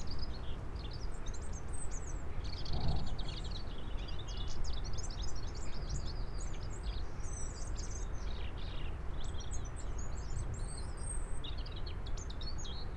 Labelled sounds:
European Robin (Erithacus rubecula)
- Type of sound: song